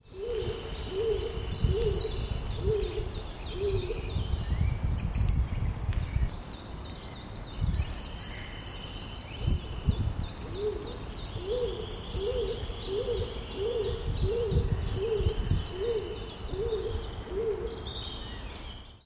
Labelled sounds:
Stock Dove (Columba oenas)
- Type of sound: song
- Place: Berlin, Berlin, Germany
- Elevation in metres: 70
- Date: 2008-04-30 00:00